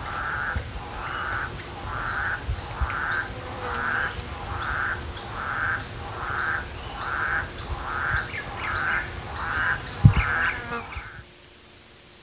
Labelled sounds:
Forbes's Forest Rail (Rallicula forbesi)
- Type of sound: song